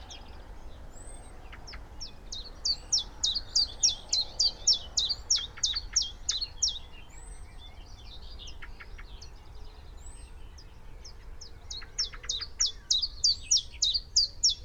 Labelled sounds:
Common Chiffchaff (Phylloscopus collybita)